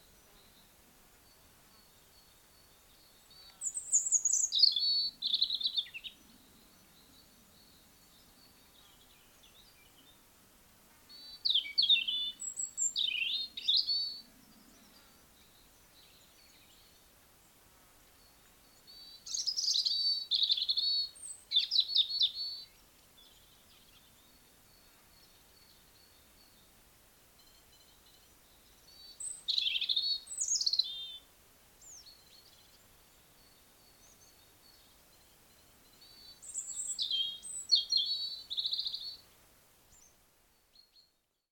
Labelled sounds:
European Robin (Erithacus rubecula)
- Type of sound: song